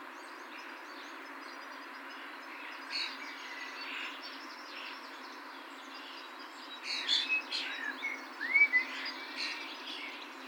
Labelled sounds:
European Goldfinch (Carduelis carduelis)